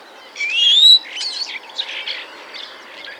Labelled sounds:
Common Starling (Sturnus vulgaris)
- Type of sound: call, whistle
- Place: Saint-Laurent-d'Aigouze, Gard, Occitanie, France
- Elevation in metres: 0
- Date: 2017-07-30 06:30